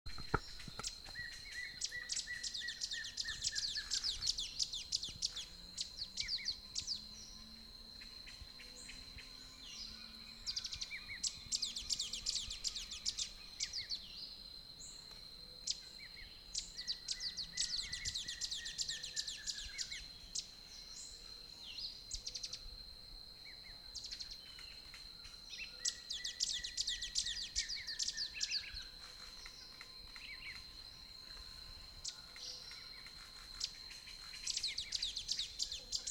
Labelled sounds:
Streak-capped Antwren (Terenura maculata)
- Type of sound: duet, song
- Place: Poço Preto trail, Iguaçu NP, Parana state, Brazil
- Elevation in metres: 220
- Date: 2020-10-04 07:10